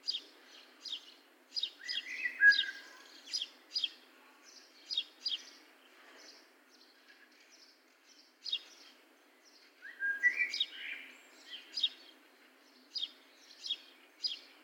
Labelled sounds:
Common Blackbird (Turdus merula)